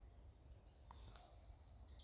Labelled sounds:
Eurasian Blue Tit (Cyanistes caeruleus)
- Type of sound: song
- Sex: male
- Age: adult
- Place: Forest, Poland
- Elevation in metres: 143
- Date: 2022-04-21 16:00
- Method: in the hand
- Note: It was singing with common chaffinches in the forest